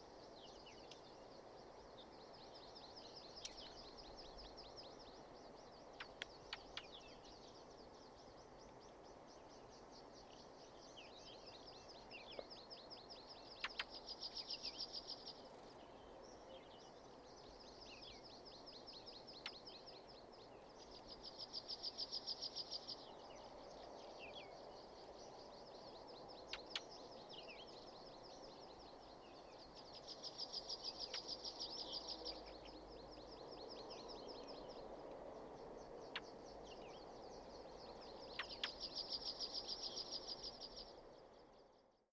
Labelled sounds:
Ring Ouzel (Turdus torquatus)
- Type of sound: alarm call